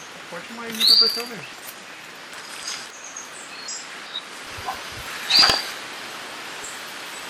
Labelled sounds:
Rough-legged Tyrannulet (Phyllomyias burmeisteri)
- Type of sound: song
- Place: Cocalzinho de Goiás, Goiás, Parque Estadual dos Pirineus, Brazil
- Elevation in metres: 1300
- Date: 2019-07-22 11:40